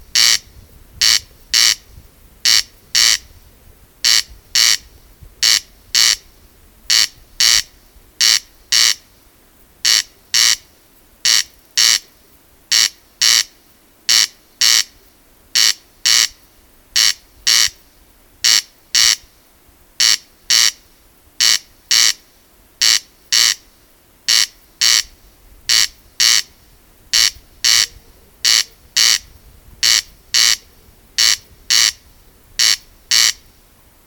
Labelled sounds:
Corn Crake (Crex crex)
- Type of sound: song